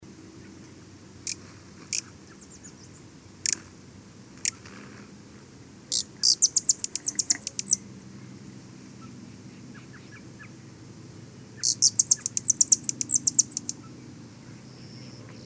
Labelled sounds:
Tyrian Metaltail (Metallura tyrianthina)
- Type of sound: song
- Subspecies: quitensis
- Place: Pichincha: Pasochoa, Ecuador
- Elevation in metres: 3300
- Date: 1993-01-27 8:41